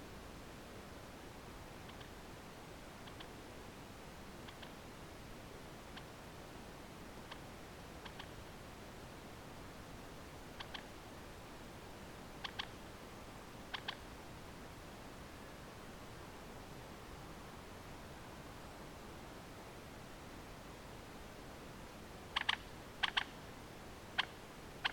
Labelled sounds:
Common Moorhen (Gallinula chloropus)
- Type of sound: nocturnal flight call